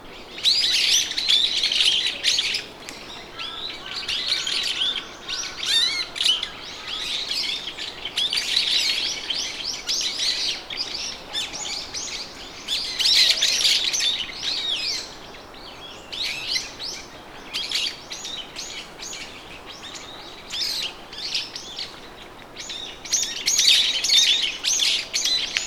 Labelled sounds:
Brown-eared Bulbul (Hypsipetes amaurotis)
- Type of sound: call
- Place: Changdeokgung, Seoul, Seoul, South Korea
- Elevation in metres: 50
- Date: 2014-10-18 11:26